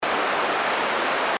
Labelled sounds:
Brown Dipper (Cinclus pallasii)
- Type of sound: call
- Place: Jakar, Bumthang, Bhutan
- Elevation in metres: 2600
- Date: 2012-11-15 13:30
- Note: Flight call from a bird flying up the river. This was heavily filtered trying to get out the river sound